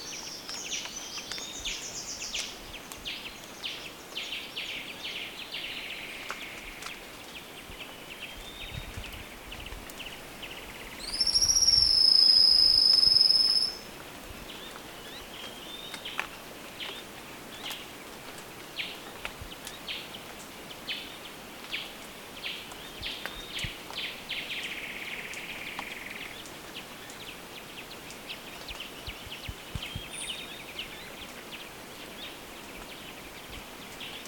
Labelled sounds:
Rufous-headed Pygmy Tyrant (Pseudotriccus ruficeps)
- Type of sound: song